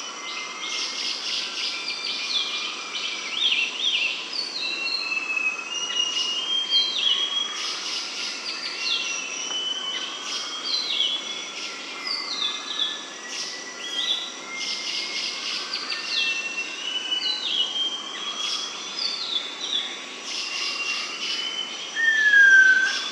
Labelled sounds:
Sunda Frogmouth (Batrachostomus cornutus)
- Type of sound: call